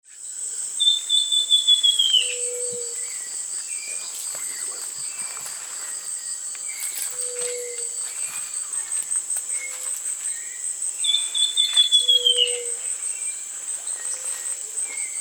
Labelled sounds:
Southern Chestnut-tailed Antbird (Sciaphylax hemimelaena)
- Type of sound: song
- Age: adult
- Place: Pantiacolla Lodge, Madre de Dios, Peru
- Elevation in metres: 420
- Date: 2019-09-28 16:08